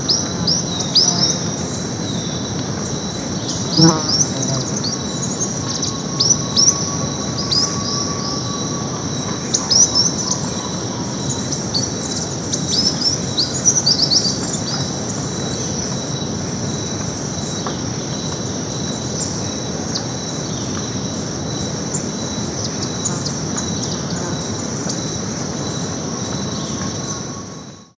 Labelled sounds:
White-winged Tanager (Piranga leucoptera)
- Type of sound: call